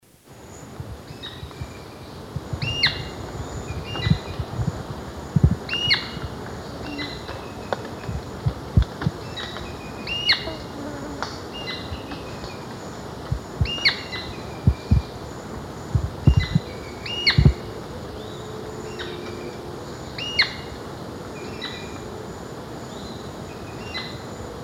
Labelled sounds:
Amazonian Royal Flycatcher (Onychorhynchus coronatus)
- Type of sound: duet
- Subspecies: castelnaui
- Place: Beni: San Lorenzo de Pampa 38 km E Riberalta, Bolivia
- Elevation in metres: 165
- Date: 2001-07-09 09:30